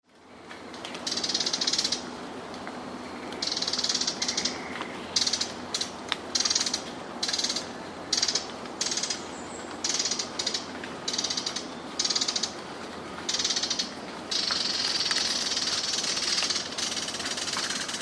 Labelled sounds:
Grey-breasted Wood Wren (Henicorhina leucophrys)
- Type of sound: alarm call
- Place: Tundayme (Valle del Quimi), El Pangui, Zamora Chinchipe, Ecuador
- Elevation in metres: 1000
- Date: 2021-06-14 08:00